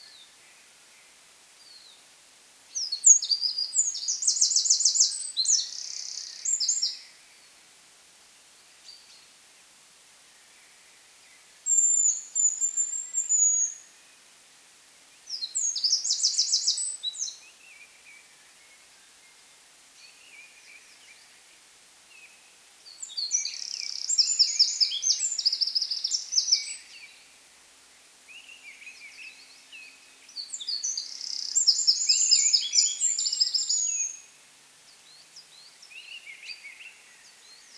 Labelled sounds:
Hazel Grouse (Tetrastes bonasia)
- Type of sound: song